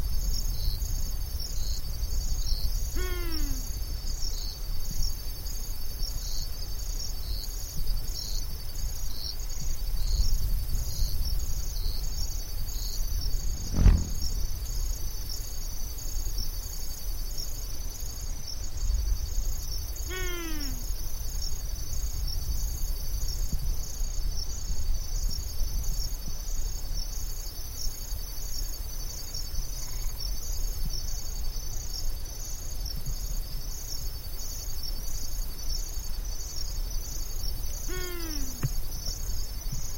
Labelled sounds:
Short-eared Owl (Asio flammeus)
- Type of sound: song
- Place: Córrego Cristal, Cristalina-Goiás., Brazil
- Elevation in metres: 980
- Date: 2010-02-27 19:30